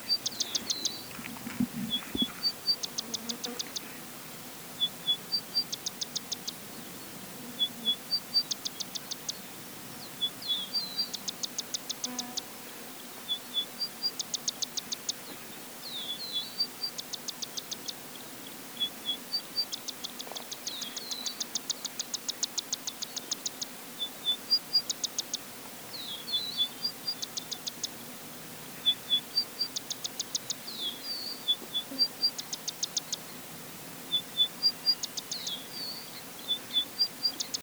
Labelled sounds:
Cloud Cisticola (Cisticola textrix)
- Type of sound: song